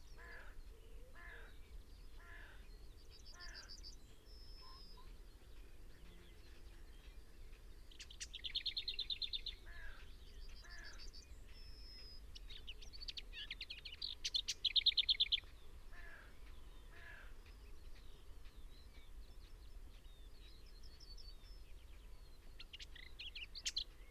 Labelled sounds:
Lesser Whitethroat (Curruca curruca)
- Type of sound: song